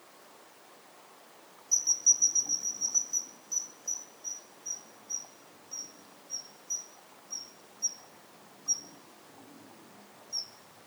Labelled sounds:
Common Kingfisher (Alcedo atthis)
- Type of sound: flight call